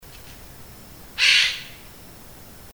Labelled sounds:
Western Parotia (Parotia sefilata)
- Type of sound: call
- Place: Garden House, Arfak Mountains, Papua, Indonesia
- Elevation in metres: 1693
- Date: 2008-08-21